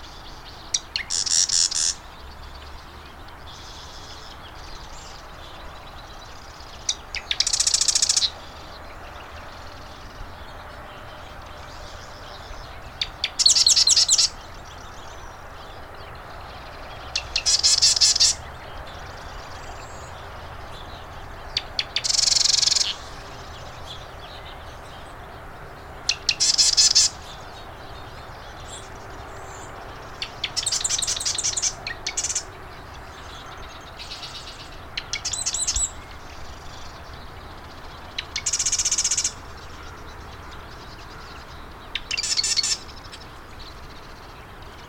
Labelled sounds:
Marsh Wren (Cistothorus palustris)
- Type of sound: song